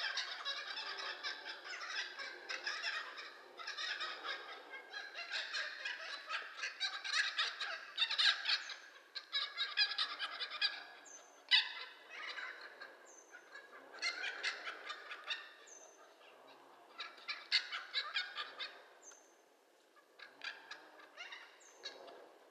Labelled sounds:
Thick-billed Parrot (Rhynchopsitta pachyrhyncha)
- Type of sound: call